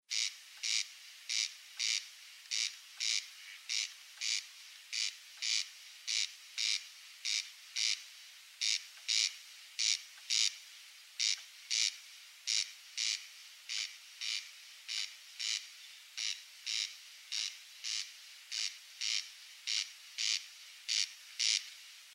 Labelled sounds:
Corn Crake (Crex crex)
- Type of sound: call
- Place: Gemeente Tubbergen, Netherlands
- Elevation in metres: 10
- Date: 2011-07-04 21:45